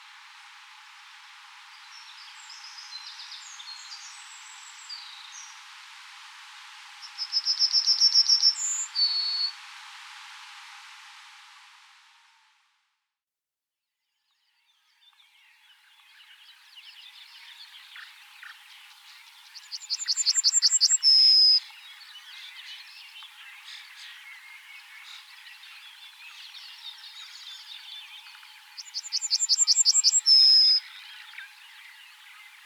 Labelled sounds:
Yellowhammer (Emberiza citrinella)
- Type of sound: song